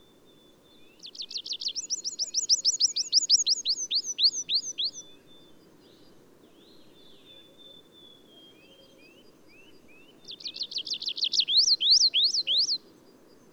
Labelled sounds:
Tree Pipit (Anthus trivialis)
- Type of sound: song